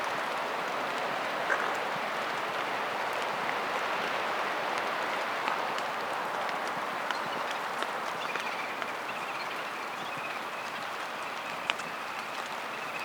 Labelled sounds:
Greater Scaup (Aythya marila)